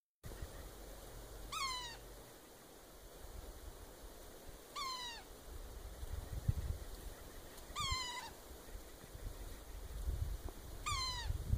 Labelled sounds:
Red-naped Sapsucker (Sphyrapicus nuchalis)
- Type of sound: call
- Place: Silver City, Grant County, New Mexico, United States
- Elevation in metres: 2100
- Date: 2015-12-30 11:00